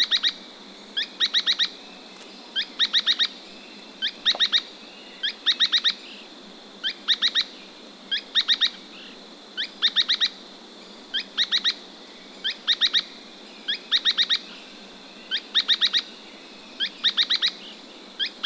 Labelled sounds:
Spix's Spinetail (Synallaxis spixi)
- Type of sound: song